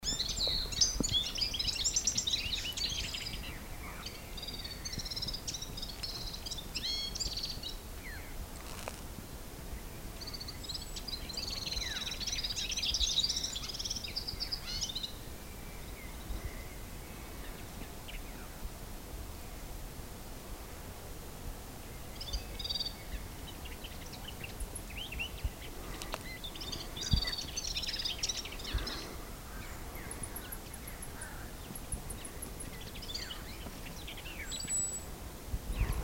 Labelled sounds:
Red-fronted Serin (Serinus pusillus)
- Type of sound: song
- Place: Aladağ, Adana Province, Turkey
- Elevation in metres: 950
- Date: 2011-05-21 06:30